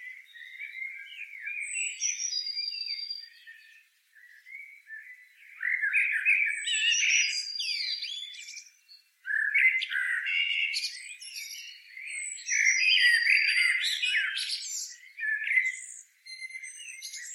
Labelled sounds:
Common Blackbird (Turdus merula)
- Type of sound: song